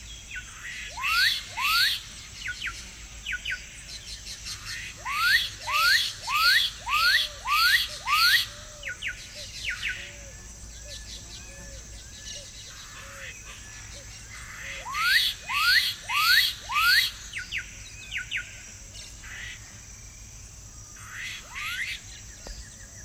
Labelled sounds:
Black-capped Donacobius (Donacobius atricapilla)
- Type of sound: song